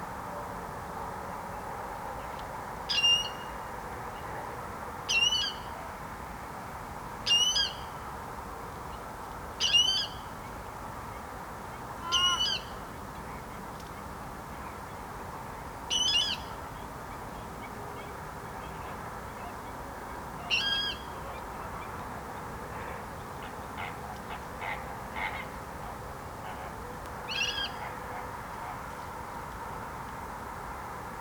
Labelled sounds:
Water Rail (Rallus aquaticus)
- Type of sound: call
- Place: Lattes, Hérault, Languedoc-Roussillon Midi-Pyrénées, France
- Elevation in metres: 0
- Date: 2024-01-16 18:00